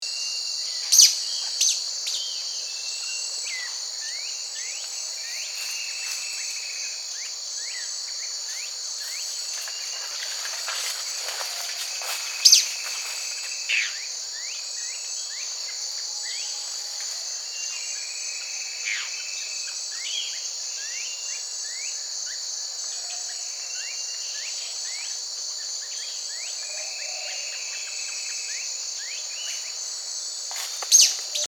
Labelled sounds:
Dusky-throated Antshrike (Thamnomanes ardesiacus)
- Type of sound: call
- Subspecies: ardesiacus
- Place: Yasuní Research Station, Parque Nacional Yasuní, Orellana, Ecuador
- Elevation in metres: 280
- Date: 2008-01-04 17:00
- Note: two call types from this species in this cut